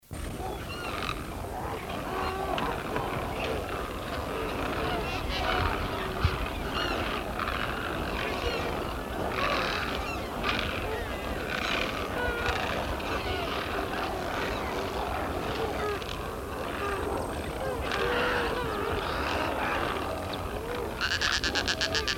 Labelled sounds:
Great Egret (Ardea alba)
- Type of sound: call
- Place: Manabí: La Segua marsh (Chone lakes), Ecuador
- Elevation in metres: 18
- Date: 2015-03-25 09:30
- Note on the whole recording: Social gathering of ca.700 birds with ca.50 Snowy Egrets, standing in the lakeshore vegetation